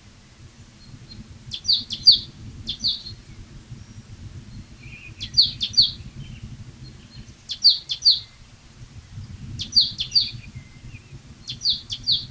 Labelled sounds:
Great Tit (Parus major)
- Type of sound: subsong